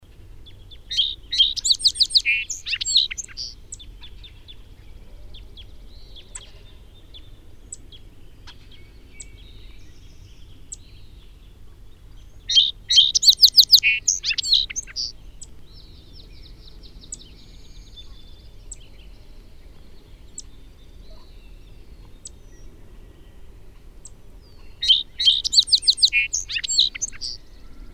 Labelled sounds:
Song Sparrow (Melospiza melodia)
- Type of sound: song
- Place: Carman Valley, Sierra County, California, United States
- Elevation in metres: 1500
- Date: 2000-06-14 06:38